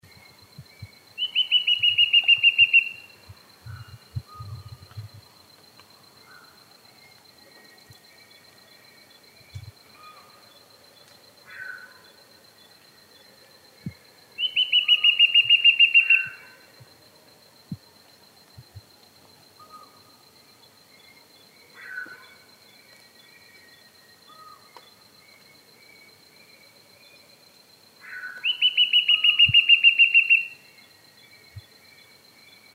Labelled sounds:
East Amazonian Fire-eye (Pyriglena leuconota)
- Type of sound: song
- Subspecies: interposita
- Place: Fazenda Fartura, Santana do Araguaia, Pará, Brazil
- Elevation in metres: 200
- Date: 2022-05-29 05:30